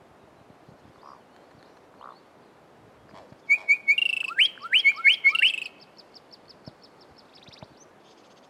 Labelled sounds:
Bokmakierie (Telophorus zeylonus)
- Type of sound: duet, song
- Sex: female, male
- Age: adult
- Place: Aberdeen Plain, Western District, Eastern Cape, South Africa
- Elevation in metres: 460
- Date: 2020-03-15 07:00
- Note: Two birds dueting in this short soundclip recorded from a drainage line in the southern Karoo in late summer